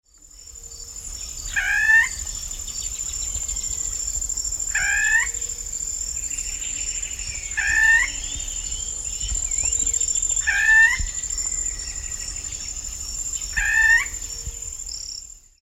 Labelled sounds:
Ruddy Foliage-gleaner (Clibanornis rubiginosus)
- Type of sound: song
- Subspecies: nigricauda
- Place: Esmeraldas: San Miguel, Río Cayapas, Ecuador
- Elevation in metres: 60